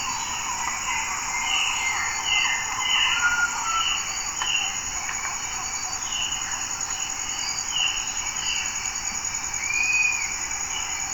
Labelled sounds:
Large-headed Flatbill (Ramphotrigon megacephalum)
- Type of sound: song